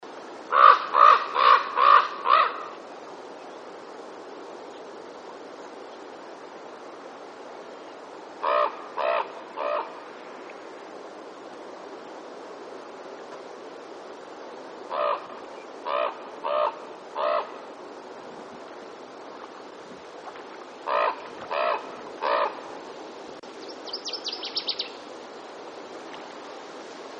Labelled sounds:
Northern Raven (Corvus corax)
- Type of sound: call
- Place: Narvak Lake north, Gates of the Arctic National Preserve, AK, United States
- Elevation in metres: 180
- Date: 2014-06-15 12:00